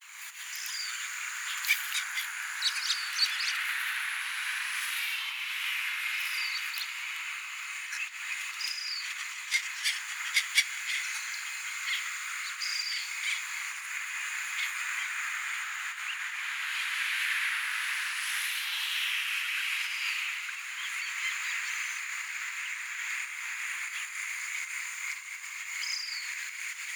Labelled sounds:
Eastern Plantain-eater (Crinifer zonurus)
- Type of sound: call
- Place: Nakaseke, Nakaseke, Central Region, Uganda
- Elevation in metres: 1100
- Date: 2018-07-26 15:00